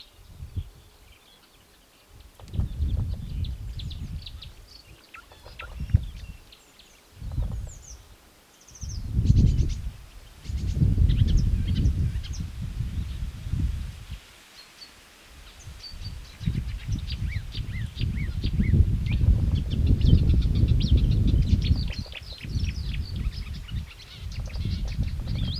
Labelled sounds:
Marsh Warbler (Acrocephalus palustris)
- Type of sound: song